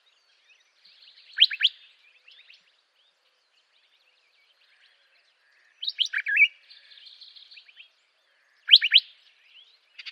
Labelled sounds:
Curve-billed Thrasher (Toxostoma curvirostre)